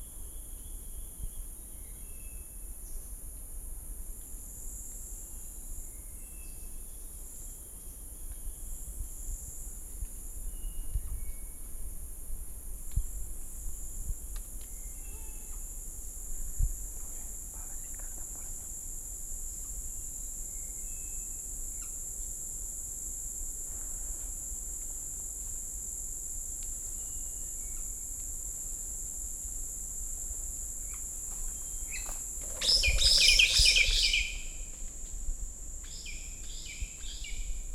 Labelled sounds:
Black-headed Parrot (Pionites melanocephalus)
- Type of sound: call